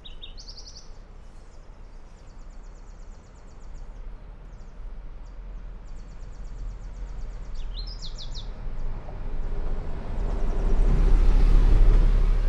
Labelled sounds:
Grey-crowned Warbler (Phylloscopus tephrocephalus)
- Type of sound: song